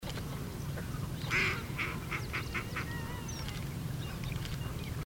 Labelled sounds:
Mallard (Anas platyrhynchos)
- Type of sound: call, flight call
- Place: Amreli, Amreli, Gujarat, India
- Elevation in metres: 110
- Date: 2013-02-11 11:00
- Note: more then 300 other duck 1 and only mallard